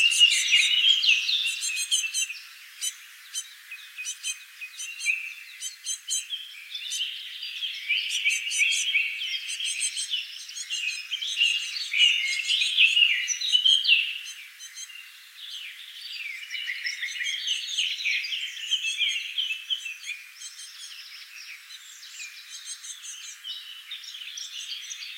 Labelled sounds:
Great Tit (Parus major)
- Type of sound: call